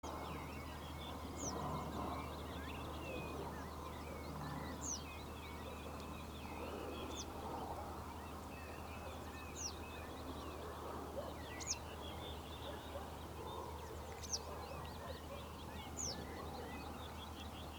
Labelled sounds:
Citrine Wagtail (Motacilla citreola)
- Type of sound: call
- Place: Petropavlovo, Kilemarskiy Rayon, Respublika Mariy El, Russian Federation
- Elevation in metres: 80
- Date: 2019-05-04 04:00